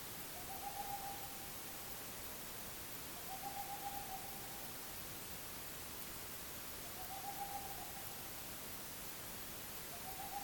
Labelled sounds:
Boreal Owl (Aegolius funereus)